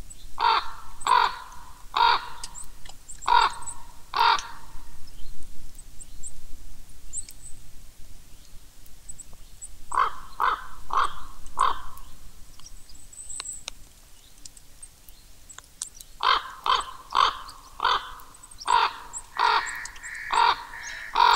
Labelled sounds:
Northern Raven (Corvus corax)
- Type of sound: call